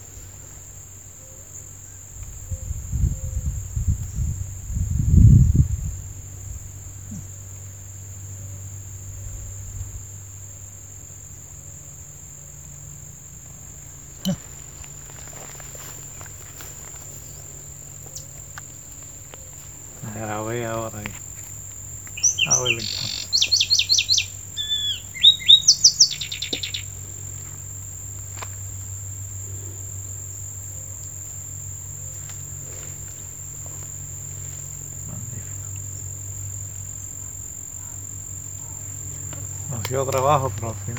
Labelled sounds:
Zapata Wren (Ferminia cerverai)
- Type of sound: song
- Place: Cienaga de Zapata, Matanzas, Cuba
- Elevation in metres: 10
- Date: 2018-10-22 09:01